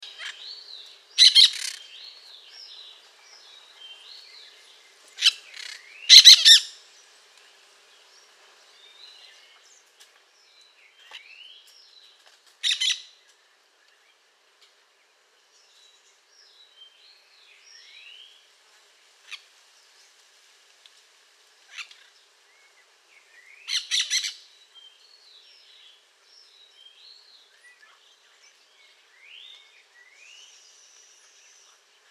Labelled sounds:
Orange-fronted Parakeet (Eupsittula canicularis)
- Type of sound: call
- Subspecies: clarae
- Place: Tecuitata (pueblo), Nayarit, Mexico
- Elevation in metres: 400
- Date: 2019-04-28 10:19